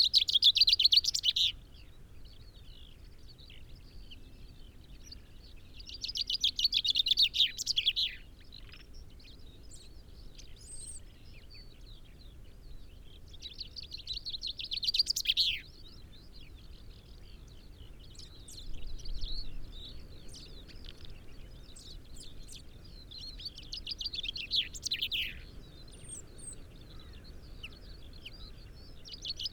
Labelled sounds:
Common Chaffinch (Fringilla coelebs)